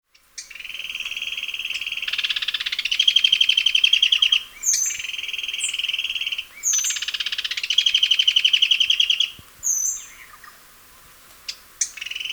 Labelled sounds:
Trilling Gnatwren (Ramphocaenus melanurus)
- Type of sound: song
- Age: adult
- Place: Lençois, Bahia. Road to Remanso, Brazil
- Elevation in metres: 480
- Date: 2008-04-01 06:00